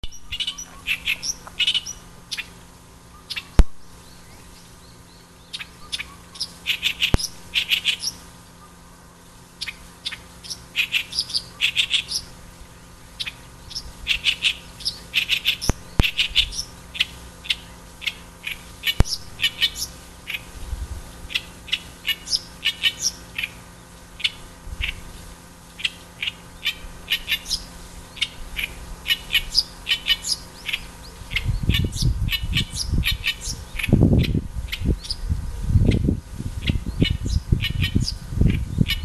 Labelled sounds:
Oriental Reed Warbler (Acrocephalus orientalis)
- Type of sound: song
- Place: Gwangjuho Lake Eco-park, Chunghyo-dong, Gwangju, South Korea
- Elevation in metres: 80
- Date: 2014-05-10 08:30